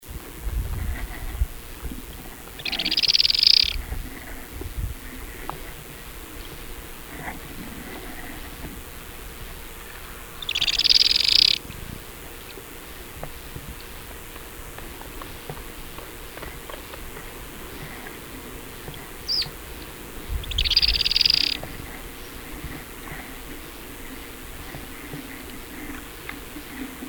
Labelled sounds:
Streak-backed Canastero (Asthenes wyatti)
- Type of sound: song
- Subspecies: azuay
- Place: Zamora-Chinchipe: near Bestión, Ecuador
- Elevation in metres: 3075
- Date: 1992-11-01